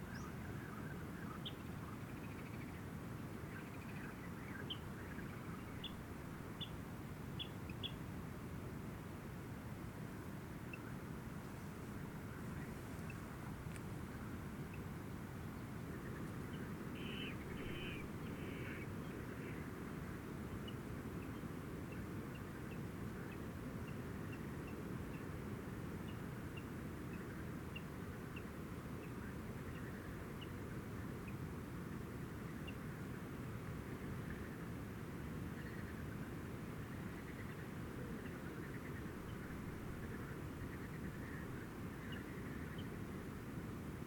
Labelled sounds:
Water Rail (Rallus aquaticus)